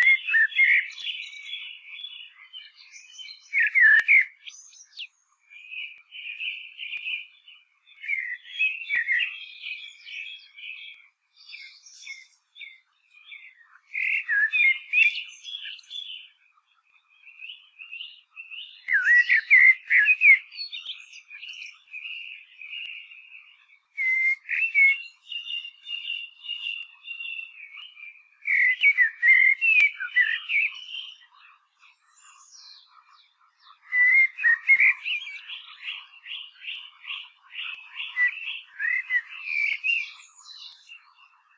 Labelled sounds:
Common Blackbird (Turdus merula)
- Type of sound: song